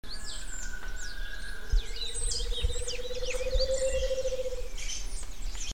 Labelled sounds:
Scaled Antpitta (Grallaria guatimalensis)
- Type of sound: song
- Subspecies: regulus
- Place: Corral Grande, Zona Reservada Laquipampa, Ferrenafe, Lambayeque, Peru
- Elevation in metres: 1800
- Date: 2006-02-22